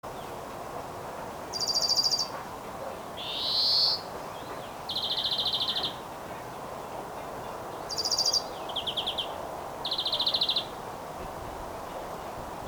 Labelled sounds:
European Greenfinch (Chloris chloris)
- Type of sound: song
- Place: Viktoriya, gorod Cheboksary, Chuvashia, Russian Federation
- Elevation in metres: 120
- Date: 2016-06-13 17:00